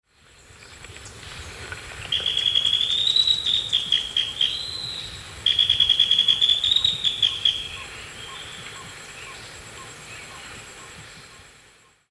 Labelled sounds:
Scale-crested Pygmy Tyrant (Lophotriccus pileatus)
- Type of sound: call, calls
- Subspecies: squamaecrista
- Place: Pichincha: Río Silanche N Simón Bolívar, Ecuador
- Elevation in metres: 450
- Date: 1996-01-06 08:30